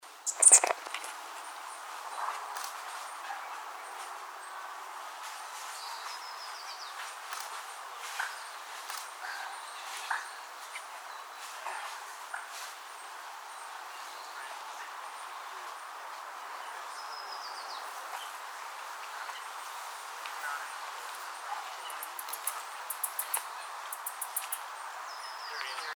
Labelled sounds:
Green-throated Carib (Eulampis holosericeus)
- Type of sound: call, chatter, calls
- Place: Humacao Nature Reserve, Puerto Rico
- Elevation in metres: 1
- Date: 2009-04-03 10:35